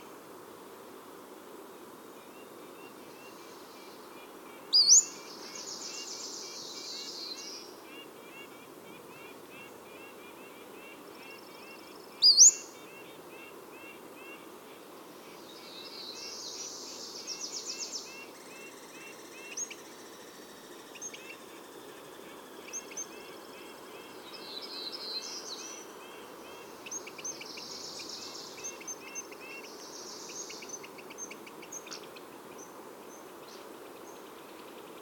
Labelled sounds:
Pacific-slope Flycatcher (Empidonax difficilis)
- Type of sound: call